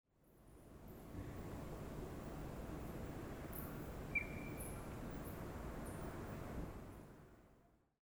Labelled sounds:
Striated Heron (Butorides striata)
- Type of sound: nocturnal flight call
- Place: Tianlin Community, Shanghai, China
- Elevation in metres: 10
- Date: 2022-06-02 01:34